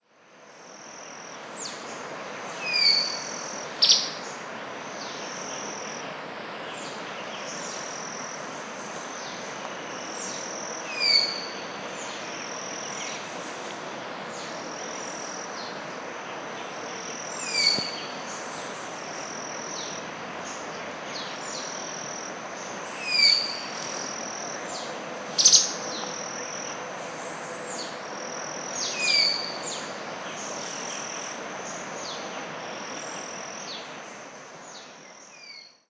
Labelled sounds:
Black-and-crimson Oriole (Oriolus cruentus)
- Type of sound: call
- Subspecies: malayanus
- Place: Bukit Fraser, Raub, Pahang, Malaysia
- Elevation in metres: 1300
- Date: 2014-12-24 09:00